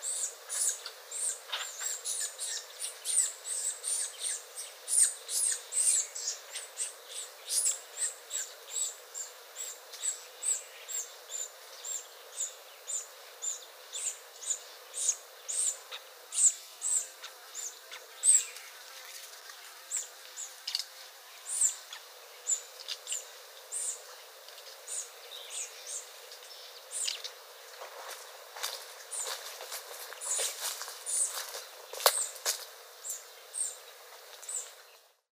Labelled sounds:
Red-bellied Woodpecker (Melanerpes carolinus)
- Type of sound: call